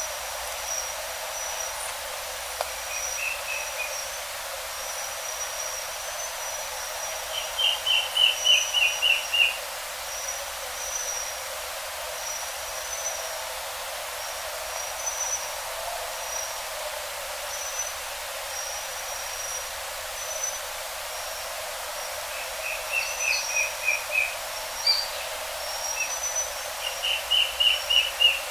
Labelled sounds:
White-flanked Antwren (Myrmotherula axillaris)
- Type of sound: song